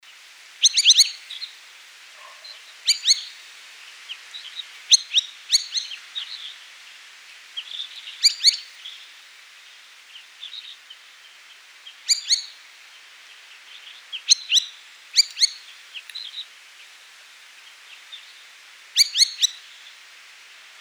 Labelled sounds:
Madagascar Pratincole (Glareola ocularis)
- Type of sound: call
- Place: Masoala National Park, Madagascar
- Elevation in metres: 20
- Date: 2012-10-31